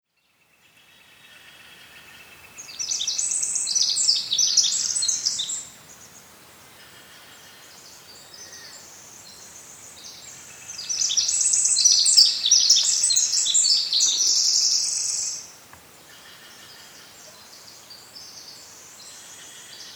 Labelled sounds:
Pacific Wren (Troglodytes pacificus)
- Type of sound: song
- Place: Canyon, Contra Costa County, California, United States
- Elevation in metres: 220
- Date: 2020-03-17 10:30
- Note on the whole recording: Two PAWR countersinging, in a redwood grove by a creek